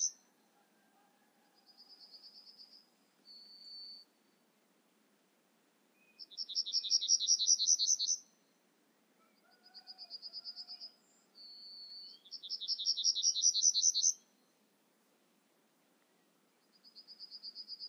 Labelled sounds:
Yellowhammer (Emberiza citrinella)
- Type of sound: song